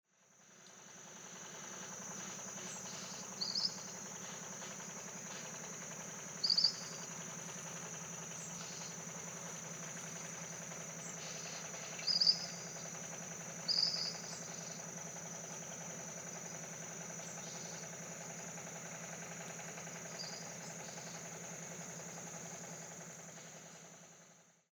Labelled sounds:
Ashy Minivet (Pericrocotus divaricatus)
- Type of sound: call, flight call
- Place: Fengxian Wetlands, Shanghai, China
- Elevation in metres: 0
- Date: 2022-09-25 10:05
- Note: Mic: Rode VideoMic NTG Rec: Sony PCM-M10